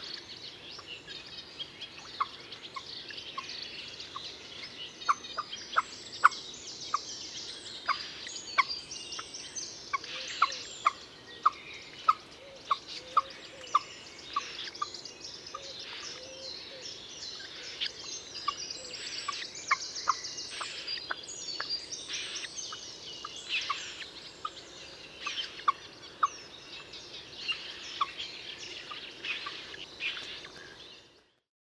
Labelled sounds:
Common Moorhen (Gallinula chloropus)
- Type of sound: call